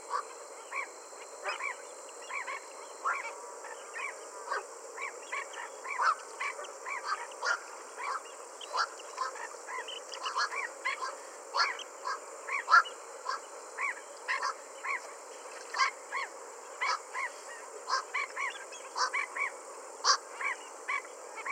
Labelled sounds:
Black-crowned Night Heron (Nycticorax nycticorax)
- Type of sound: call
- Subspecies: hoactli
- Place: Willcox, Cochise County, Arizona, United States
- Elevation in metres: 1300
- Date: 2019-08-16 19:24